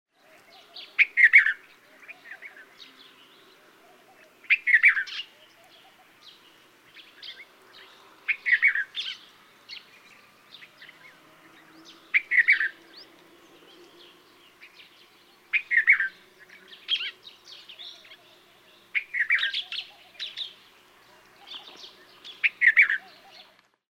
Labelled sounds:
Red-vented Bulbul (Pycnonotus cafer)
- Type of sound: song
- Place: Kodiyat, Udaipur, Rajasthan, India
- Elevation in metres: 800
- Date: 2019-02-27 09:15